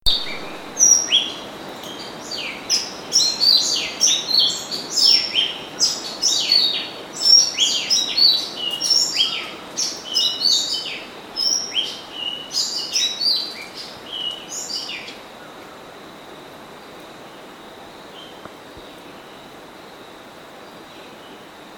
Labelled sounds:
Giant Sunbird (Dreptes thomensis)
- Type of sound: song
- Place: Monte Carmo, Sao Tome
- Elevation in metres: 130
- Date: 2016-08-08 18:00